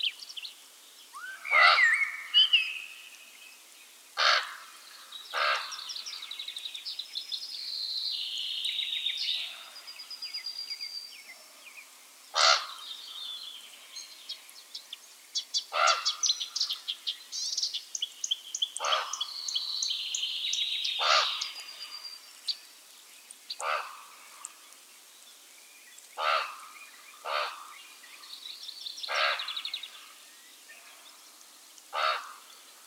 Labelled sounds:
Northern Raven (Corvus corax)
- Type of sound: call